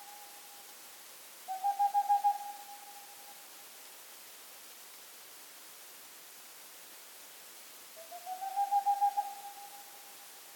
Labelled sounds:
Boreal Owl (Aegolius funereus)
- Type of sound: song